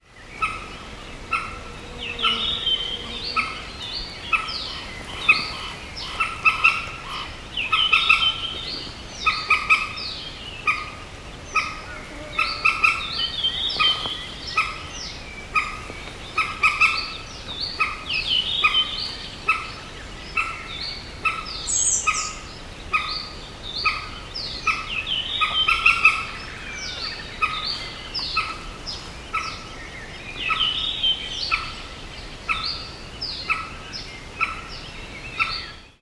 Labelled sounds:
Common Moorhen (Gallinula chloropus)
- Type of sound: call
- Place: Sörfjärden, Nordanstig Municipality, Gävleborgs län, Sweden
- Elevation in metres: 10
- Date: 2020-06-19 01:50